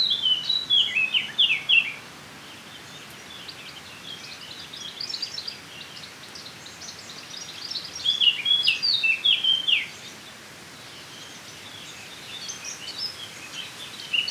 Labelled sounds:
Eurasian Blackcap (Sylvia atricapilla)
- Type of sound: song